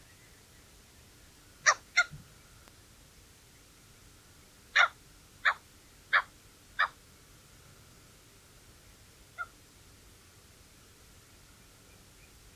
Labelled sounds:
Slender-billed Gull (Chroicocephalus genei)
- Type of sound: flight call, nocturnal flight call
- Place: Hyères, Var, Provence-Alpes-Côte d'Azur, France
- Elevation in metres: 0
- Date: 2020-04-09 23:59